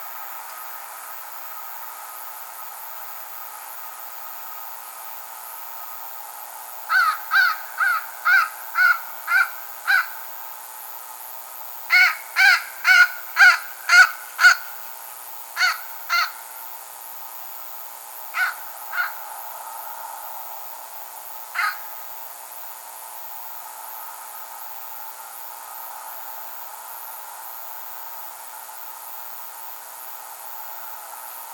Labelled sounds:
American Crow (Corvus brachyrhynchos)
- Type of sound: call
- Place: South Burlington, Chittenden County, Vermont, United States
- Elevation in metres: 110
- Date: 2022-03-10 22:30
- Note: recorded at NFC station